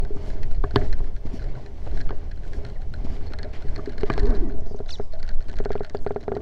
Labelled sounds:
Blyth's Pipit (Anthus godlewskii)
- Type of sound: call
- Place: Goedereede, Goeree-Overflakkee, Zuid-Holland, Netherlands
- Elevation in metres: 0
- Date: 2020-12-09 12:30